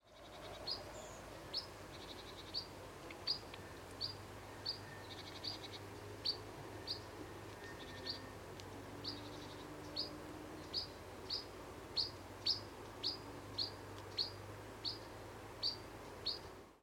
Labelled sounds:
European Pied Flycatcher (Ficedula hypoleuca)
- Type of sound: call
- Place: Bois Sagnières (near Chorges), Hautes-Alpes, Provence-Alpes-Côte d'Azur, France
- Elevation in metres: 1000
- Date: 2023-09-15 09:00